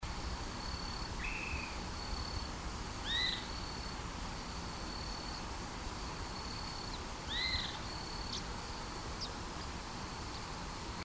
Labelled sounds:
Cliff Flycatcher (Hirundinea ferruginea)
- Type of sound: call
- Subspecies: bellicosa
- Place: Parque Nacional Itatiaia (Hotel Simon), Rio de Janeiro, Brazil
- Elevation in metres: 1080
- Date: 2004-02-22